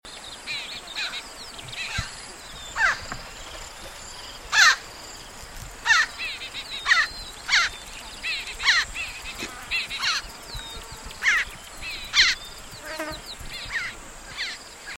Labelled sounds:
Hartlaub's Babbler (Turdoides hartlaubii)
- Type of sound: call
- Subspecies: hartlaubii
- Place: Mahango Game Park, Namibia
- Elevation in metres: 1000
- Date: 2009-11-20 13:59